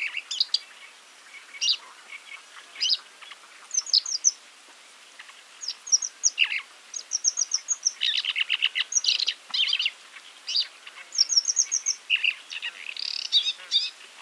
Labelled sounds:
Paddyfield Warbler (Acrocephalus agricola)
- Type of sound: song